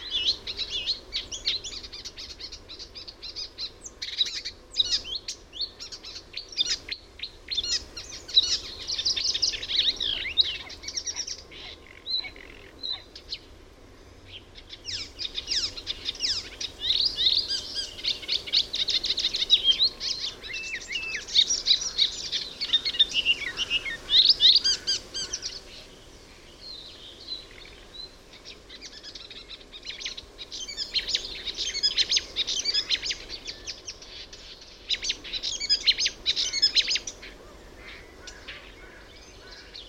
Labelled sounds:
Icterine Warbler (Hippolais icterina)
- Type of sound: song